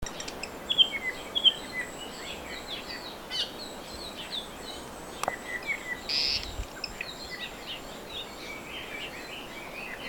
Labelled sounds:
Apapane (Himatione sanguinea)
- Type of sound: song
- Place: Waikamoi Reserve, Haleakala, Maui Island, Hawaii, United States
- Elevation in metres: 1850
- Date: 2010-06-22